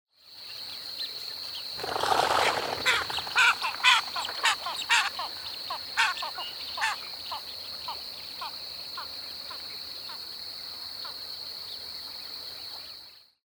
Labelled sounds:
Blue-winged Teal (Spatula discors)
- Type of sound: flight call
- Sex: female, male
- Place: south Shiloh Marsh area, Merritt Island NWR, Florida, United States
- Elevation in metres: 0
- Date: 2014-02-26 07:57